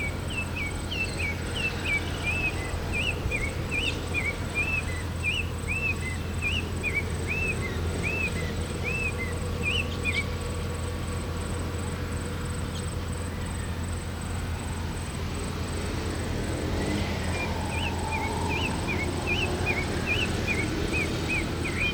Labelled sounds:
African Thrush (Turdus pelios)
- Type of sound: song